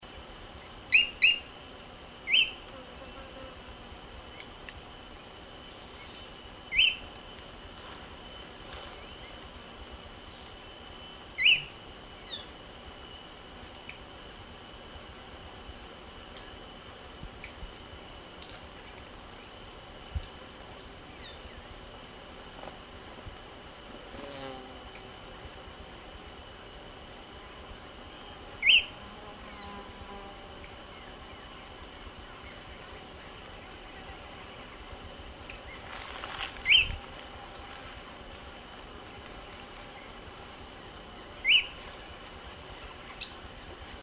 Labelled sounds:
Stripe-necked Tody-Tyrant (Hemitriccus striaticollis)
- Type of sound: call, song
- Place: Puerto Lopez, Meta, Colombia
- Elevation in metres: 170
- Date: 2013-03-02 10:00